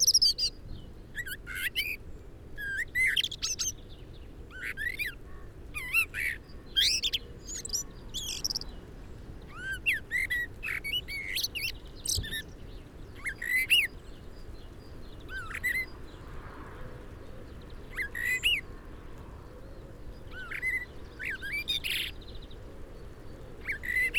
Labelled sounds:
Common Blackbird (Turdus merula)
- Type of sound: song